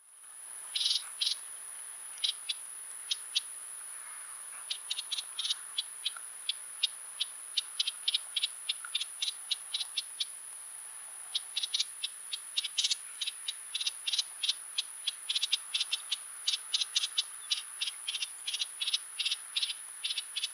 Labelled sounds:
Thick-billed Warbler (Arundinax aedon)
- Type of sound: call
- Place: Donkoi, Vientiane Prefecture, Laos
- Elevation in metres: 160
- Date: 2021-10-15 07:45
- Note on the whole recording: Seems like a warning call rather than the regular short contact call